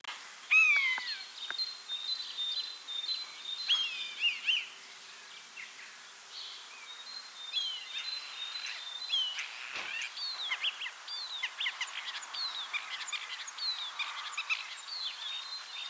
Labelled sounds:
Common Starling (Sturnus vulgaris)
- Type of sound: song
- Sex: male
- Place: Rodersdorf Heuschlugge, Switzerland
- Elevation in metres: 380
- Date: 2024-02-29 15:05
- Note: imitation of red kite